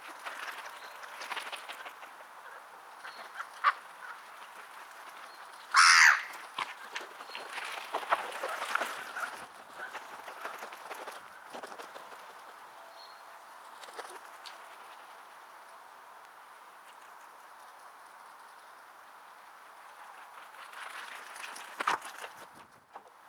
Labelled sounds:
Black-headed Gull (Chroicocephalus ridibundus)
- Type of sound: call